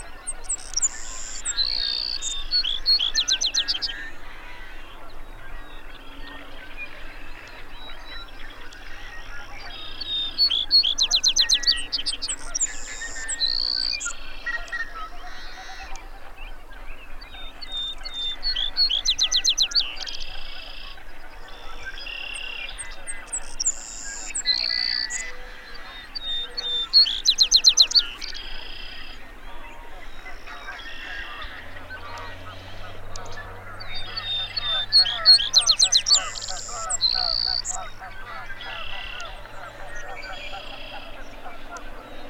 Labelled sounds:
Vesper Sparrow (Pooecetes gramineus)
- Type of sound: song